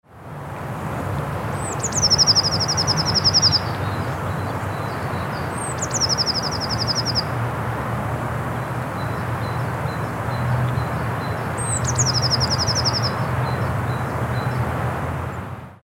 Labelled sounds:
Eurasian Blue Tit (Cyanistes caeruleus)
- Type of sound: song
- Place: Copenhagen, Denmark
- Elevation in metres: 5
- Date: 1983-03-11
- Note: Tape ref. 1B 578-585